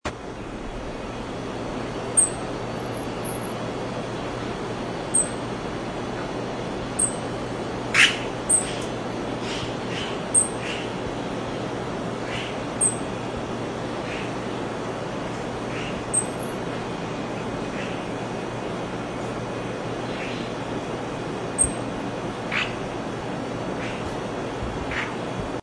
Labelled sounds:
Red-rumped Cacique (Cacicus haemorrhous)
- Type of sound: call
- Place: Itatiaia National Park - Donati Hotel, Brazil
- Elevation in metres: 800
- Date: 2007-03-06 08:30
- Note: There's a not identified high pitch call at BG